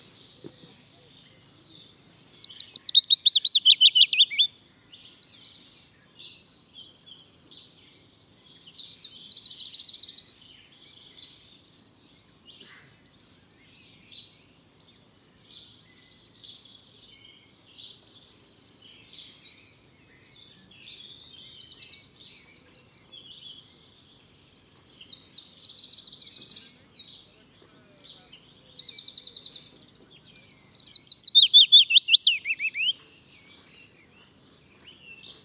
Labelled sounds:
Willow Warbler (Phylloscopus trochilus)
- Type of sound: song
- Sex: male
- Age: adult
- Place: Arrondissement d'Abbeville (near Ponthoile), Somme, Hauts-de-France, France
- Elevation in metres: 10
- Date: 2023-04-25 09:00